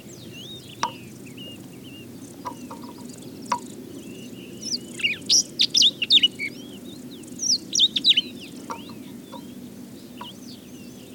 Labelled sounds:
Sabota Lark (Calendulauda sabota)
- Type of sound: song